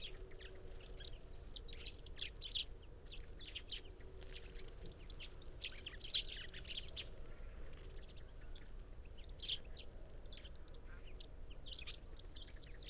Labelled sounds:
Eurasian Tree Sparrow (Passer montanus)
- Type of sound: call